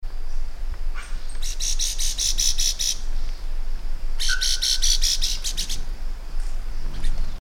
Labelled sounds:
Chestnut-bellied Euphonia (Euphonia pectoralis)
- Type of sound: song
- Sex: male
- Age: adult
- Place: Reserva Biológica do Tinguá, Nova Iguaçu, RJ, Brazil
- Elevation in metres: 175
- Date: 2020-08-01 09:00